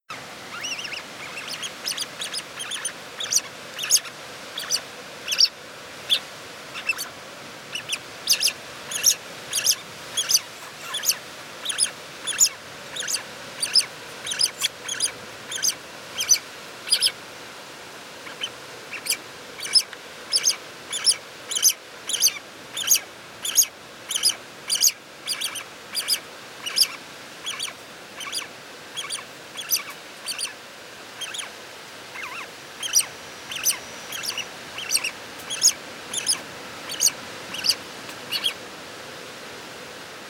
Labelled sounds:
Wedge-tailed Shearwater (Ardenna pacifica)
- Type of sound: begging call
- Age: juvenile
- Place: Petite Île, Saint Pierre, France
- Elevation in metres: 20
- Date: 2016-02-05 02:30
- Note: Begging call of a downy chick whilst it was being fed by an adult within the nest